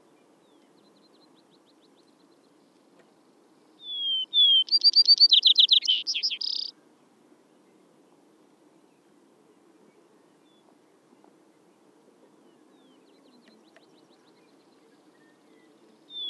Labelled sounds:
Vesper Sparrow (Pooecetes gramineus)
- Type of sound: song